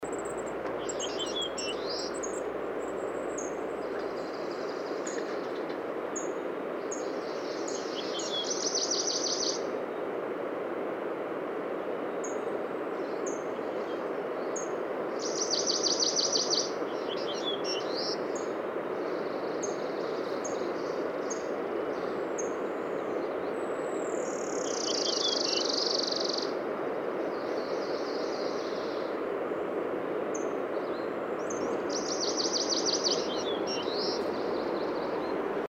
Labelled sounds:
Tibetan Serin (Spinus thibetanus)
- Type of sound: song
- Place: Roadside north of Mengbishan pass, Aba, Sichuan, China
- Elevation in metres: 4000
- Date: 2014-06-17 15:00